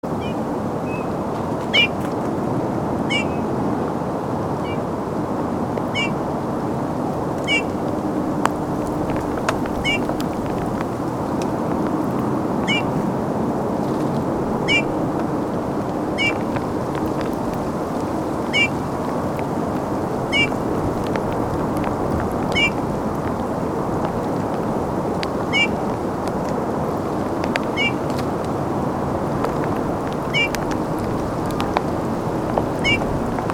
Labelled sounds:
Eurasian Bullfinch (Pyrrhula pyrrhula)
- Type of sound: call
- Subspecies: pyrrhula
- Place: Cheboksary, gorod Cheboksary, Республика Чувашская - Чувашия, Russian Federation
- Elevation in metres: 190
- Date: 2014-12-23 11:00